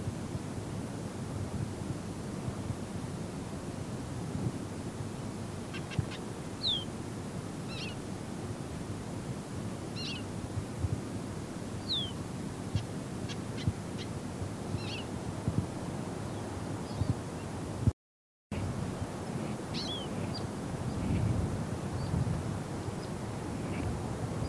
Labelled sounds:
Yellow-rumped Siskin (Spinus uropygialis)
- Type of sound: call